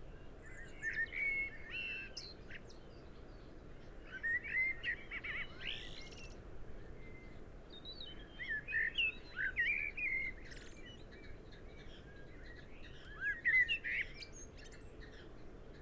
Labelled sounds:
Common Blackbird (Turdus merula)
- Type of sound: song